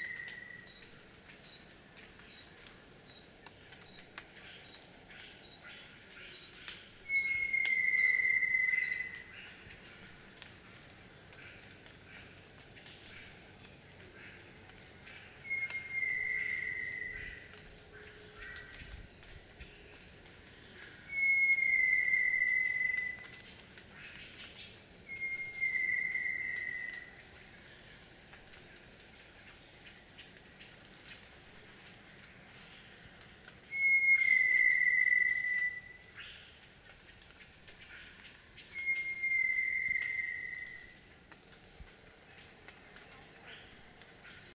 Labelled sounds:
Little Tinamou (Crypturellus soui)
- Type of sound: call